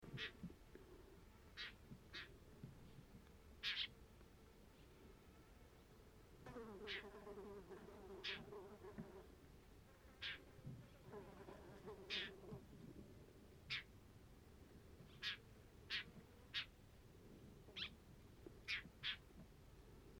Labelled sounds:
Black-crowned Sparrow-Lark (Eremopterix nigriceps)
- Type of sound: call
- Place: Al Madinah Province, Saudi Arabia
- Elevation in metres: 90
- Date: 2018-10-09 08:30